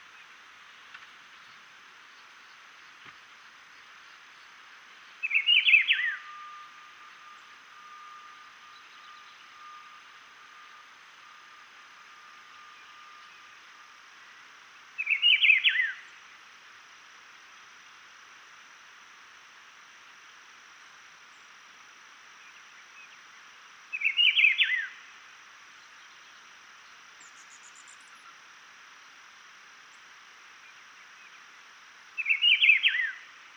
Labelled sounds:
Rufous-browed Peppershrike (Cyclarhis gujanensis)
- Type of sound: call